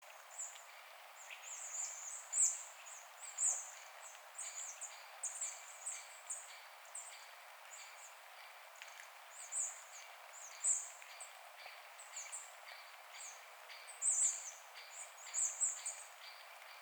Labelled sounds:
Hawfinch (Coccothraustes coccothraustes)
- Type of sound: call, flight call
- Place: Gmina Iłowo-Osada (near Iłowo-Osada), Działdowo County, Warmian-Masurian Voivodeship, Poland
- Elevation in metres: 150
- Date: 2013-11-07 11:00
- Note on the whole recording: In old mixed forest